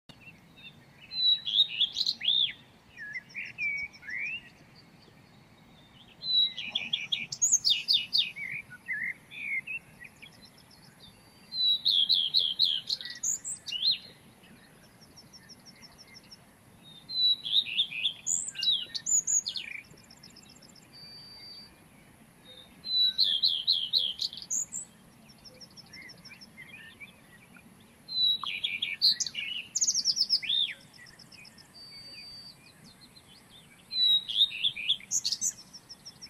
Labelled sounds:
Common Redstart (Phoenicurus phoenicurus)
- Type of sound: song
- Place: Oder-Spree (near Spreenhagen), Brandenburg, Germany
- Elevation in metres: 40
- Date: 2016-05-29 04:25